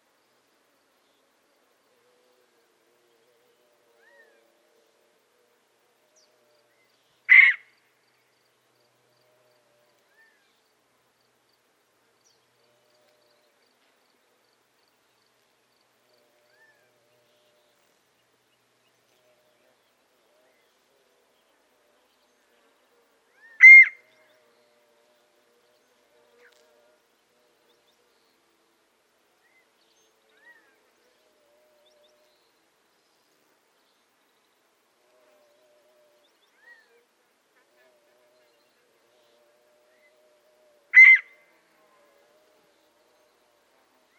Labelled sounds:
Scaled Quail (Callipepla squamata)